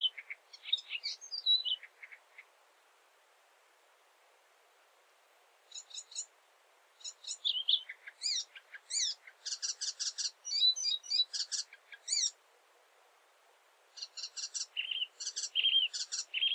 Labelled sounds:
Icterine Warbler (Hippolais icterina)
- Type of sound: song
- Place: Groenekan, De Bilt, Utrecht, Netherlands
- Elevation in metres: 0
- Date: 2013-07-06 15:20